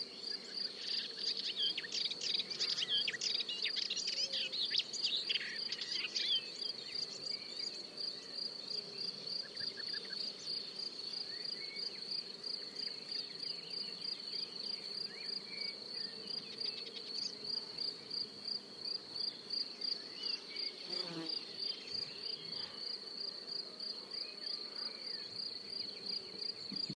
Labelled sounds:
Melodious Warbler (Hippolais polyglotta)
- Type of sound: song